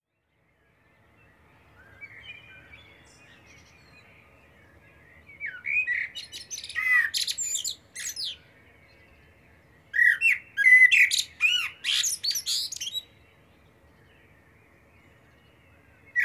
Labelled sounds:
Common Blackbird (Turdus merula)
- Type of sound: song
- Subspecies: merula
- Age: adult
- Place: Hochdorf / Enz, Baden-Württemberg, Germany
- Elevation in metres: 360
- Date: 2022-03-16 05:57